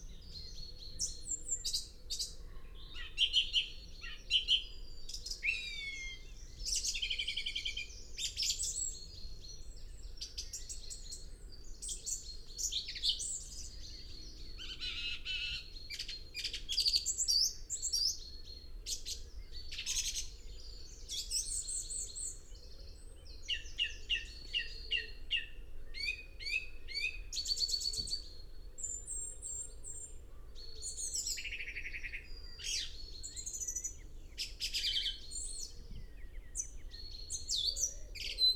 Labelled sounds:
Song Thrush (Turdus philomelos)
- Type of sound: song